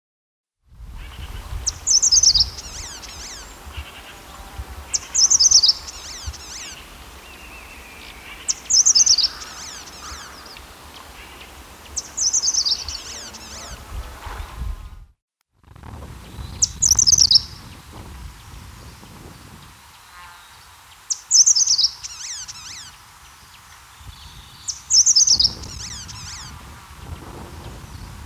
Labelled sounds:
Grey-sided Bush Warbler (Cettia brunnifrons)
- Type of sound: song
- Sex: male
- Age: adult
- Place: Yotong La, Bhutan
- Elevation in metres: 3400
- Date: 1994-05-04 10:00